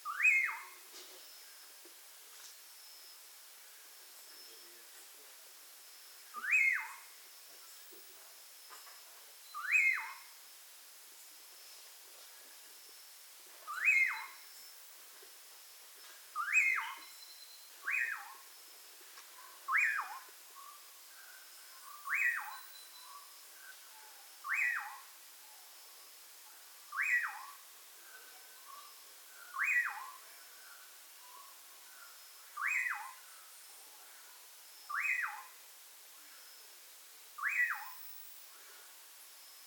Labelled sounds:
Pauraque (Nyctidromus albicollis)
- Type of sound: song